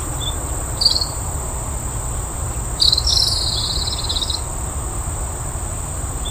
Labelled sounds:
Tropical Kingbird (Tyrannus melancholicus)
- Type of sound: call
- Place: Rincon Rd./The Meadows, Wickenburg, Maricopa County, Arizona, United States
- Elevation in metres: 650
- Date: 2017-08-27 06:30
- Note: Amplification and high pass filter used in Audacity